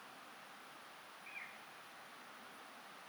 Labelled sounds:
Little Bittern (Ixobrychus minutus)
- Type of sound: nocturnal flight call
- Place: Châlons-en-Champagne, Marne, Grand Est, France
- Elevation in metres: 80
- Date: 2020-08-18 23:00